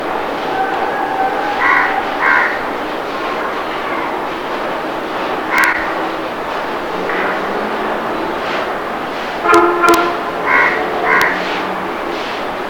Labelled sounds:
House Crow (Corvus splendens)
- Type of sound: call
- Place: Pokhara, Fishtail Lodge area, Nepal
- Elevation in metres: 850
- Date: 1999-03-14
- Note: City sounds in background